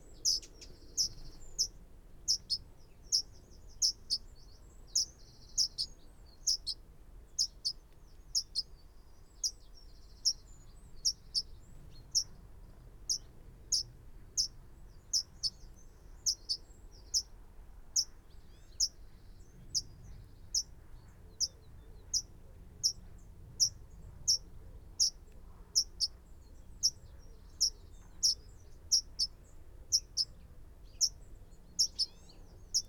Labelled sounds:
Yellowhammer (Emberiza citrinella)
- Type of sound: call